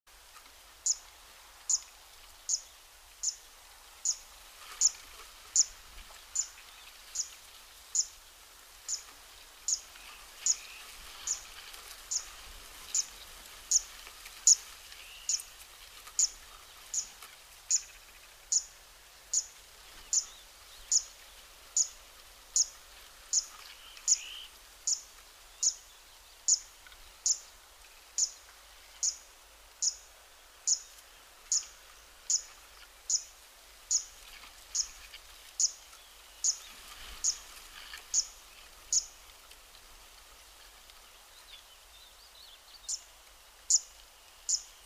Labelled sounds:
Zitting Cisticola (Cisticola juncidis)
- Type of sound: song
- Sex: male
- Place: bollullos par del condado, huelva, andalucía, Spain
- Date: 2016-06-25